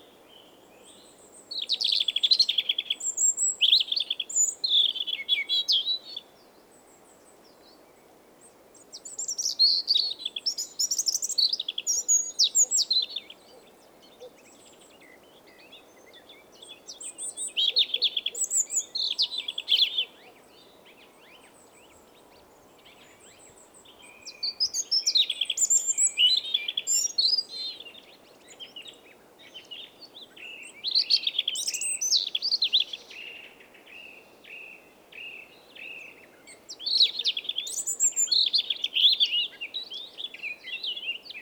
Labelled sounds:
European Robin (Erithacus rubecula)
- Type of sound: song